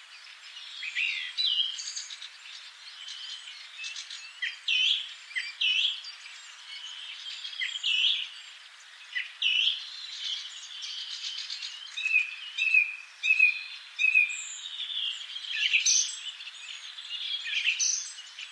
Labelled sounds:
Song Thrush (Turdus philomelos)
- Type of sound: song